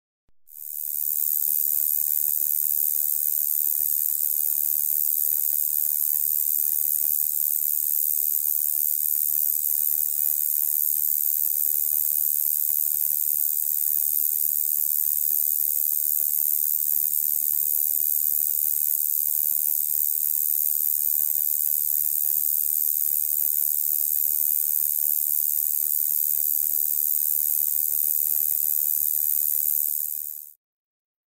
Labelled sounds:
Roesel’s Bush-cricket (Roeseliana roeselii)
- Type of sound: song
- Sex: male
- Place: Epen, Gulpen-Wittem, Limburg, Netherlands
- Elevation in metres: 120
- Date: 1993-07-09 16:00